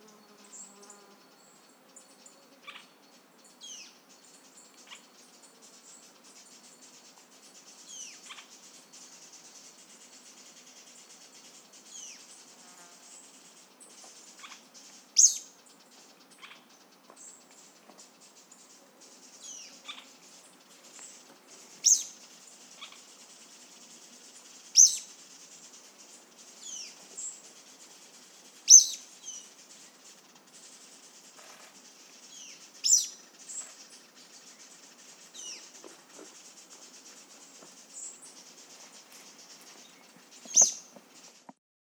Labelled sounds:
Scaly-throated Foliage-gleaner (Anabacerthia variegaticeps)
- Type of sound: call